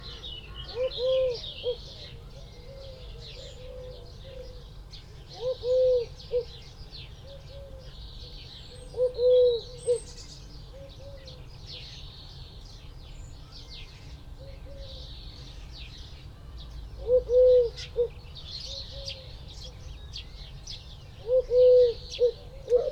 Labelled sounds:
Eurasian Collared Dove (Streptopelia decaocto)
- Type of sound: call, song
- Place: Ryedale District (near Helperthorpe), North Yorkshire, England, United Kingdom
- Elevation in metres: 80
- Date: 2019-03-02 07:21
- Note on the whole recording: Collared dove song ... call ... not filtered ... pre-amplified mics in SASS ... background noise ... taken from extended recording